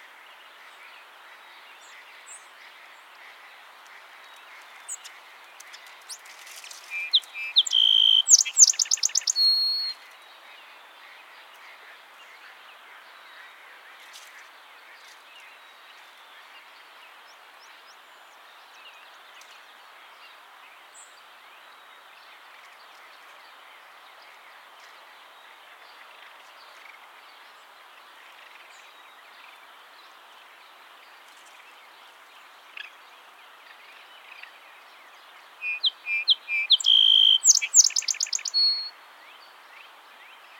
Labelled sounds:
Song Sparrow (Melospiza melodia)
- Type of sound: song